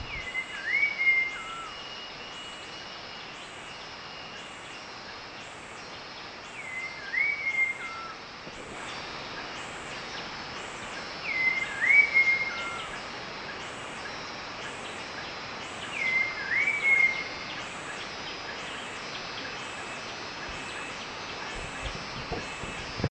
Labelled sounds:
Scarlet-faced Liocichla (Liocichla ripponi)
- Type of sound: song
- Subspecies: wellsi
- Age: adult
- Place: 德孚自然保护区(DoFu Natural Reserve), Baise, Guangxi, China
- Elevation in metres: 1200
- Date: 2022-08-03 06:43
- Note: zoom F1+sgh6 recorded a distant song of the bird